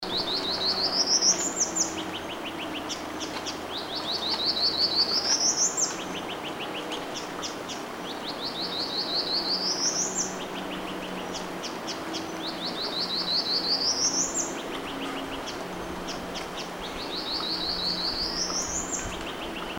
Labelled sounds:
Black-breasted Boatbill (Machaerirhynchus nigripectus)
- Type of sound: song
- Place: near Kumul Lodge, Enga province, Papua New Guinea
- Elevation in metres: 2400
- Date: 2008-07-29 11:00